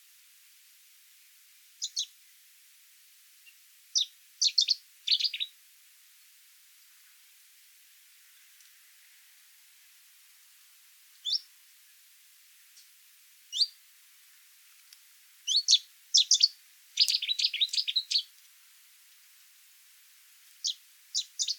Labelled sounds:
Cetti's Warbler (Cettia cetti)
- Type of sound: song